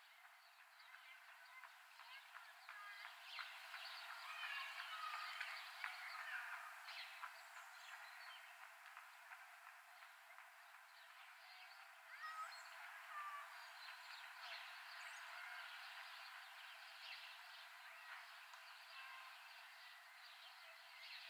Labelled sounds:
House Sparrow (Passer domesticus)
- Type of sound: song